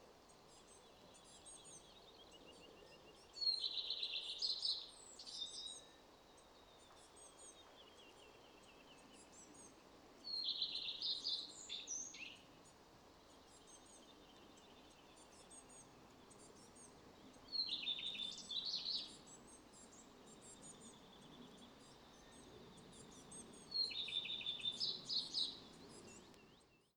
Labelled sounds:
Common Redstart (Phoenicurus phoenicurus)
- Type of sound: song